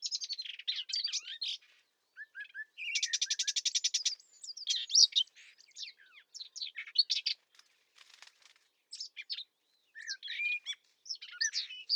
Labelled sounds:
Common Whitethroat (Curruca communis)